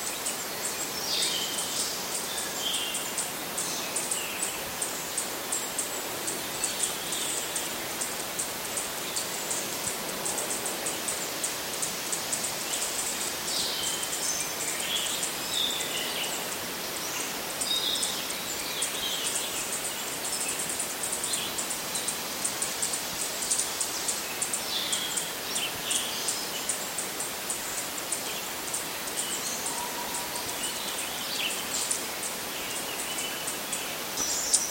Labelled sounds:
Black-and-white Warbler (Mniotilta varia)
- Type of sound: call